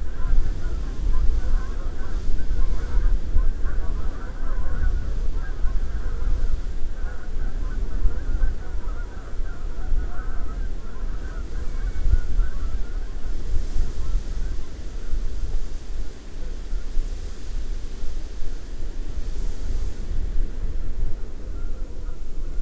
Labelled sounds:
Canada Goose (Branta canadensis)